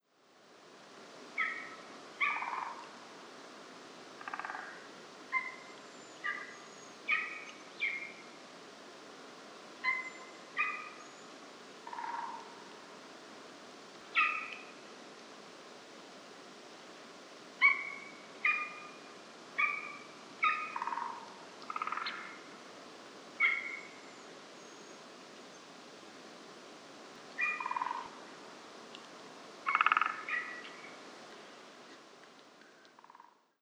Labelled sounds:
Golden Eagle (Aquila chrysaetos)
- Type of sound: call
- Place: Vindeln, Vindeln Municipality, Västerbottens län, Sweden
- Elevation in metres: 170
- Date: 2022-01-21 10:30
- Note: Exact locality undisclosed, site pinned at commune population center